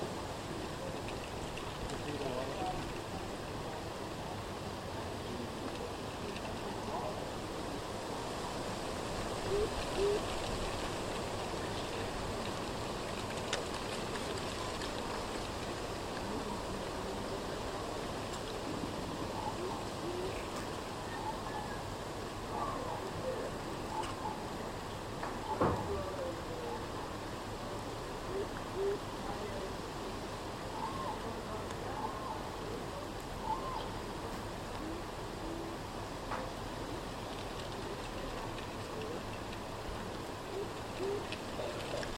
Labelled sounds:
Squatter Pigeon (Geophaps scripta)
- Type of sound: call